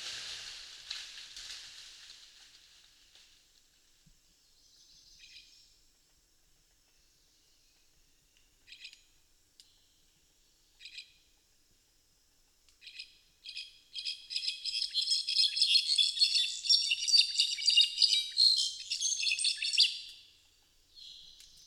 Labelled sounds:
Brown-backed Solitaire (Myadestes occidentalis)
- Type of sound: song